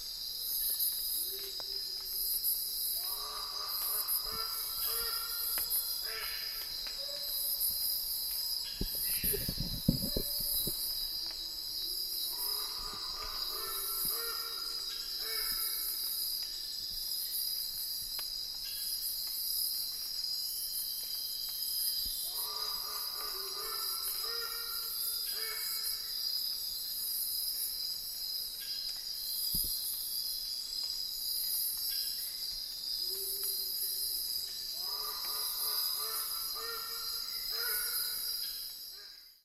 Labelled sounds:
Black-billed Brushturkey (Talegalla fuscirostris)
- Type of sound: call